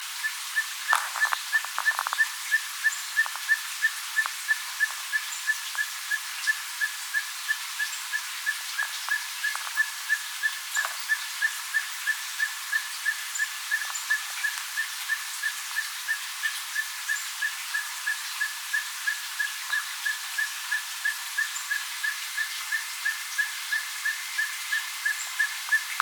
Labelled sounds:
Ferruginous Pygmy Owl (Glaucidium brasilianum)
- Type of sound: call
- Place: REMM-- El Chalate Grande, Sonora, MX, Mexico
- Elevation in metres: 650
- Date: 2015-12-18 05:30
- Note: High pass filter (1000Hz, 36dB rolloff). Amplified (35dB). Playback= whistling, not recording